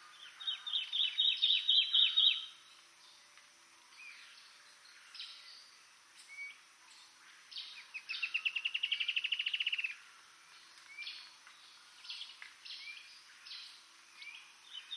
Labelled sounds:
Lemon-chested Greenlet (Hylophilus thoracicus)
- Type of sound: song